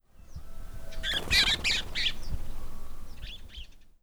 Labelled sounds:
Rock Sparrow (Petronia petronia)
- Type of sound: alarm call, call, flight call
- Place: Tierra de Campos (near Fuentes de Nava), Palencia, Castile and León, Spain
- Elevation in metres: 750
- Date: 2023-09-17 8:46
- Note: Perched birds that took flight when they detected me. Same bird of XC833283 file